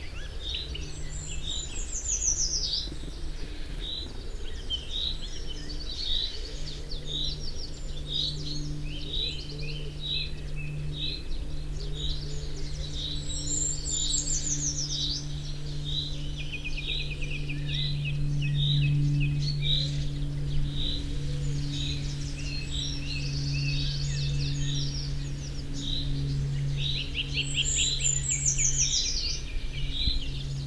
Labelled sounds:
Eurasian Treecreeper (Certhia familiaris)
- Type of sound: song